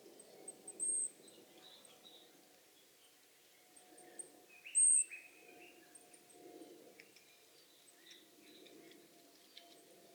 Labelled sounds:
Goldcrest (Regulus regulus)
- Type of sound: call